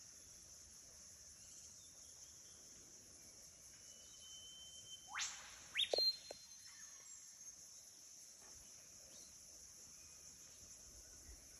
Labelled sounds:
Eastern Whipbird (Psophodes olivaceus)
- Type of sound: duet
- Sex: female, male
- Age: adult
- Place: Olinda, Yarra Ranges Shire, Victoria, Australia
- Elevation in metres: 550
- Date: 2023-01-12 14:48